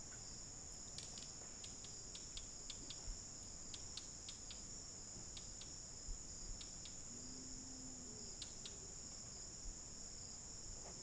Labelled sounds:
Green Kingfisher (Chloroceryle americana)
- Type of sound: song
- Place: Portobelo, Provincia de Colón, Panama
- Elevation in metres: 70
- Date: 2017-09-23 09:00
- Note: ID help please